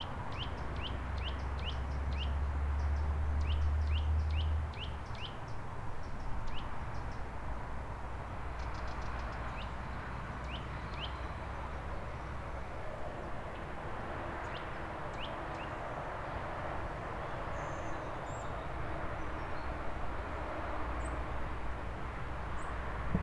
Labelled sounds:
Eurasian Nuthatch (Sitta europaea)
- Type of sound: call, song
- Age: adult
- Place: Mata da Machada, Portugal
- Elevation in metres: 10
- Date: 2023-03-17 14:11